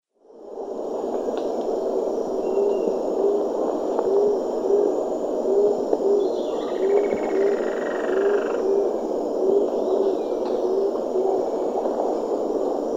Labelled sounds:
Black-spotted Barbet (Capito niger)
- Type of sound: song
- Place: Iracema falls, Presidente Figueiredo, Amazonas, Brazil
- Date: 2006-07-17 08:15
- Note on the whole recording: ID certainty 100%. (Archiv. tape 391 side A track 31 seq. A)